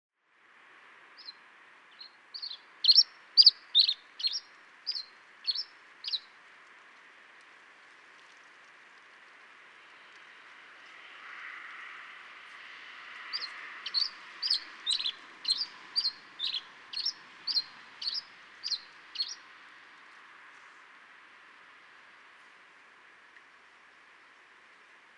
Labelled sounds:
Grey-hooded Sierra Finch (Phrygilus gayi)
- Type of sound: song
- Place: El Yeso road (lower part), Región Metropolitana, Chile
- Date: 2018-11-29 11:30